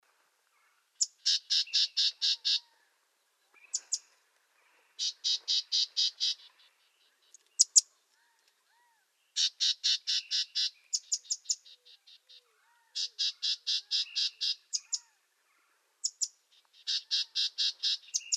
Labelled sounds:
Black-tailed Gnatcatcher (Polioptila melanura)
- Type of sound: call, song
- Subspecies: lucida
- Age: adult
- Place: Papago Well, Cabeza Prieta NWR, United States
- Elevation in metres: 200
- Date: 2019-02-26 07:03
- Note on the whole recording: songs with chips; interval shortened at 6:42; male 1-2 m up in a dense mesquite clump; mostly interior perches; individual no. 1 recorded on this date (other is XC595924)